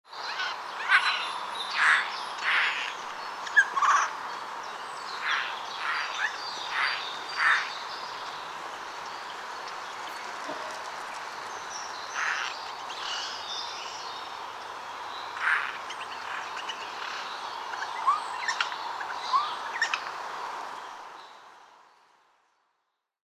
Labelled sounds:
Eurasian Jay (Garrulus glandarius)
- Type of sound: song
- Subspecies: glandarius
- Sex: male
- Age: adult
- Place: Złotoryja (near Kopacz), Powiat złotoryjski, Dolnośląskie, Poland
- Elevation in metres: 180
- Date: 2022-04-16 16:00